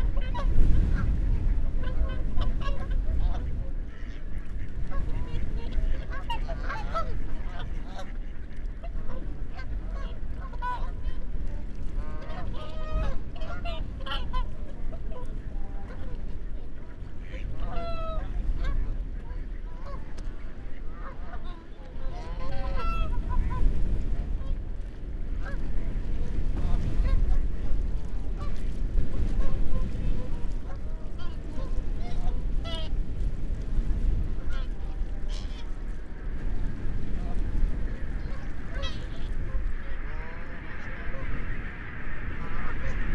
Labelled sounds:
Whooper Swan (Cygnus cygnus)